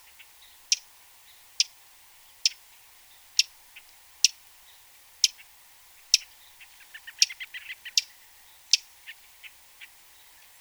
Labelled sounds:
Red Fox Sparrow (Passerella iliaca)
- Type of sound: alarm call